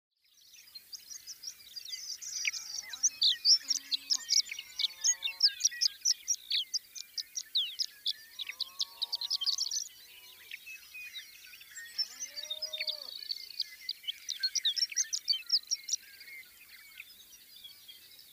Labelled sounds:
Horned Lark (Eremophila alpestris)
- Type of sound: song
- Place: BLM grasslands, north of Glasgow, Valley County, Montana, United States
- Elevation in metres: 850
- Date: 2015-06-05 07:19
- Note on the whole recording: singing from rock in grasslands